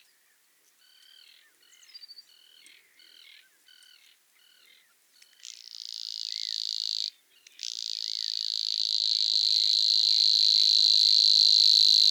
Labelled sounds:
Savi's Warbler (Locustella luscinioides)
- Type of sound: song
- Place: Bernissart, Hainaut, Wallonie, Belgium
- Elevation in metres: 20
- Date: 2019-04-23 12:00